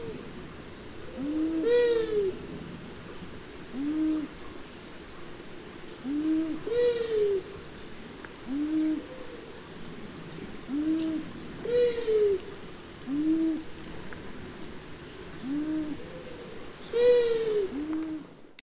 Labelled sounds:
Long-eared Owl (Asio otus)